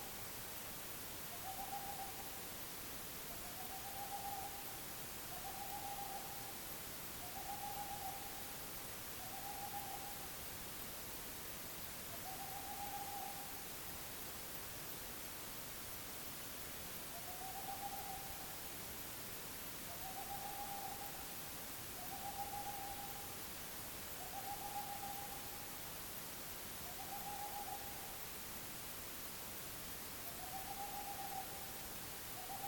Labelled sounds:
Boreal Owl (Aegolius funereus)
- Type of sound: song